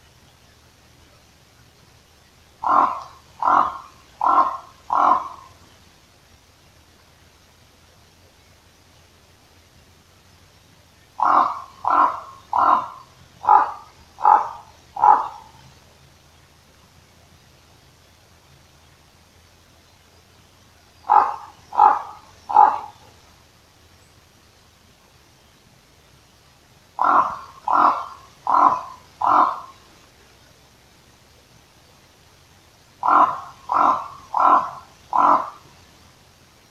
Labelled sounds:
Northern Raven (Corvus corax)